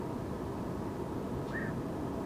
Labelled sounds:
Black-crowned Night Heron (Nycticorax nycticorax)
- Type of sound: nocturnal flight call
- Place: Maubeuge, Nord, Hauts-de-France, France
- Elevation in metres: 150
- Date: 2021-09-28 21:09